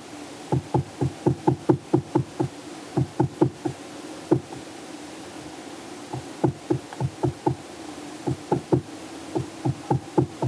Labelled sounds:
Black Woodpecker (Dryocopus martius)
- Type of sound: drumming